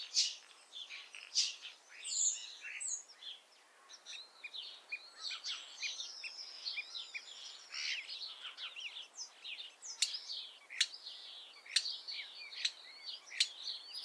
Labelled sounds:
Common Starling (Sturnus vulgaris)